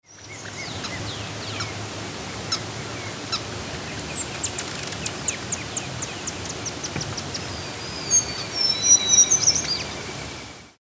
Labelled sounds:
Buff-winged Starfrontlet (Coeligena lutetiae)
- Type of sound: flight call
- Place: Morona-Santiago: Páramo de Matanga, Ecuador
- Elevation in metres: 3060
- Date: 1996-02-08 7:30